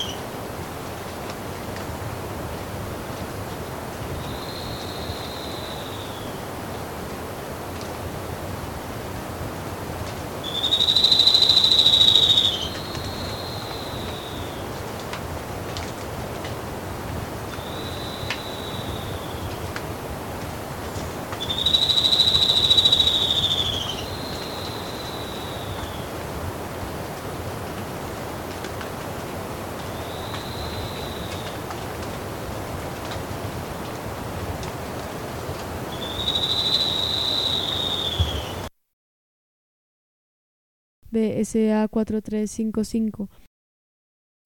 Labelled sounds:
Slaty-crowned Antpitta (Grallaricula nana)